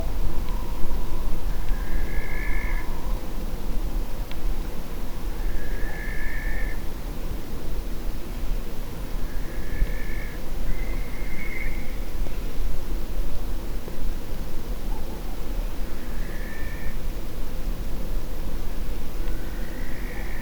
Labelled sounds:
Western Barn Owl (Tyto alba)
- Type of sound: call
- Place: Parey, Brandenburg, Germany
- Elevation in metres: 20
- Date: 2017-04-28 22:30